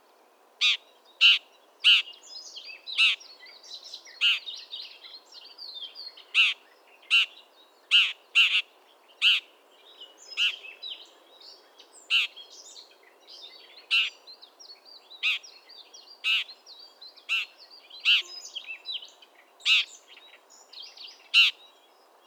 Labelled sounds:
Brown Shrike (Lanius cristatus)
- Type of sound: call